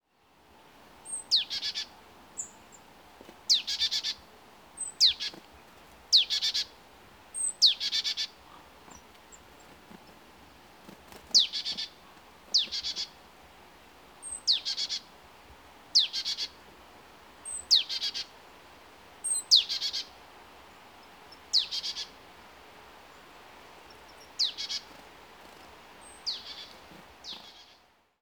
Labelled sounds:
Great Tit (Parus major)
- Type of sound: call
- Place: Gemeinde Schlins (near Schlins), Feldkirch, Vorarlberg, Austria
- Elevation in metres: 550
- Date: 2022-02-20 08:50